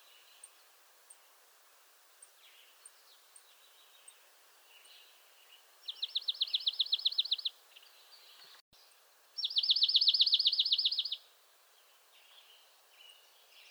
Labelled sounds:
Dark-eyed Junco (Junco hyemalis)
- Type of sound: song